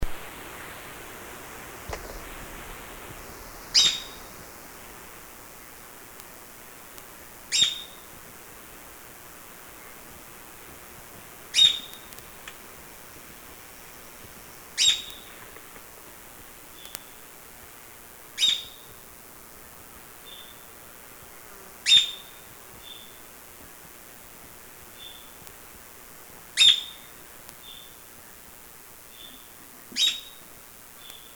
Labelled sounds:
Zeledon's Antbird (Percnostola zeledoni)
- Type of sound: call, alarm
- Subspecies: berlepschi
- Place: Pichincha: Maquipucuna, Ecuador
- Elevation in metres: 1850
- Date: 1994-01-23